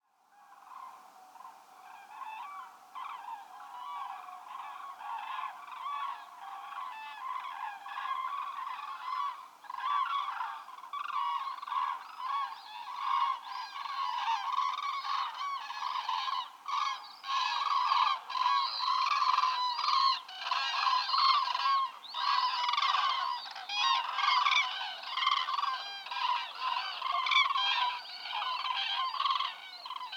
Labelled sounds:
Common Crane (Grus grus)
- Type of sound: nocturnal flight call
- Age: adult, juvenile
- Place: Panazol, Haute-Vienne, Nouvelle-Aquitaine, France
- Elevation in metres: 300
- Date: 2021-11-09 02:14